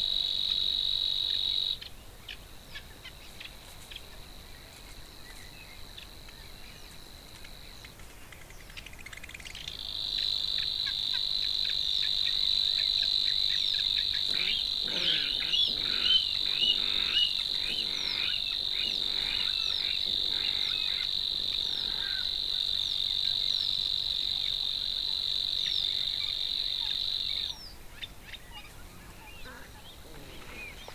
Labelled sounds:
Savi's Warbler (Locustella luscinioides)
- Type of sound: song